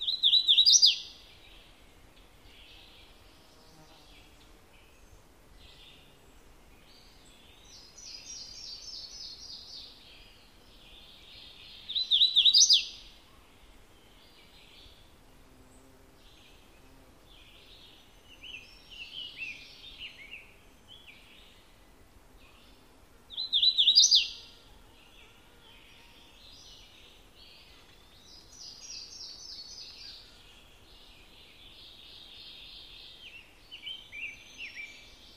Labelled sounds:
Hooded Warbler (Setophaga citrina)
- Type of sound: song